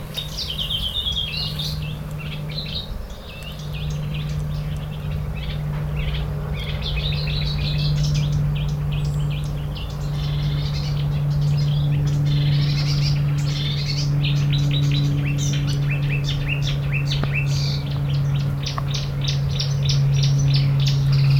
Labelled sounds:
Marsh Warbler (Acrocephalus palustris)
- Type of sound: song